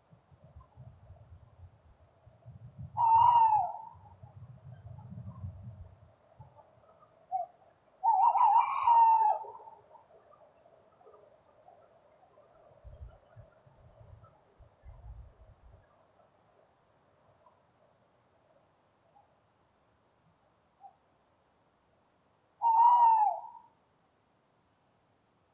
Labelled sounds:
Tawny Owl (Strix aluco)